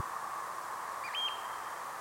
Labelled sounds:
Eurasian Oystercatcher (Haematopus ostralegus)
- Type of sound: flight call
- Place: Maarn, Utrechtse Heuvelrug, Utrecht, Netherlands
- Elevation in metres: 10
- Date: 2018-06-07 02:00